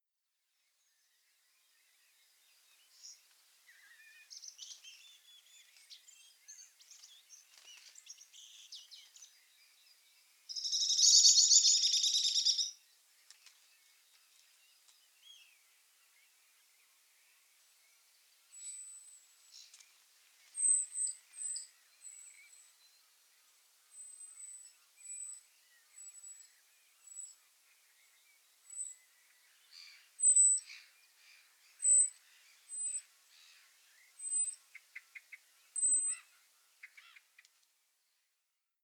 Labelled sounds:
Common Blackbird (Turdus merula)
- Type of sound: alarm call
- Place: Oosterend Terschelling, Terschelling, Friesland, Netherlands
- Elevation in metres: 0
- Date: 2017-05-13 07:00